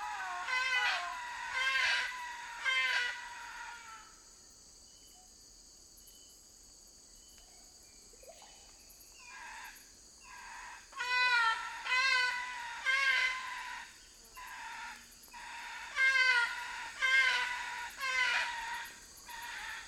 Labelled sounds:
Red-throated Caracara (Ibycter americanus)
- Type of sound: call